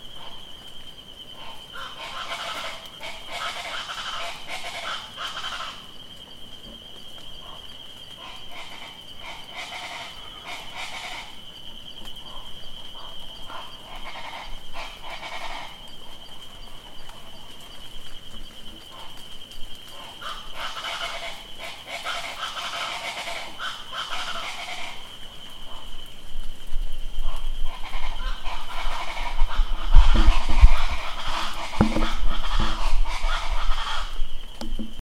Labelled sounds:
Colombian Chachalaca (Ortalis columbiana)
- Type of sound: song